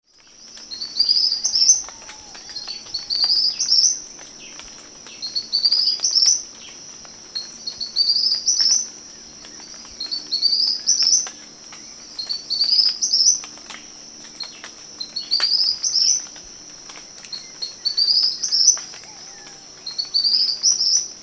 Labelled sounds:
Tropical Kingbird (Tyrannus melancholicus)
- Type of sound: dawn song
- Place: Saint-Georges, piste de Saut Maripa, French Guiana
- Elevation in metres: 40
- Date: 2011-09-20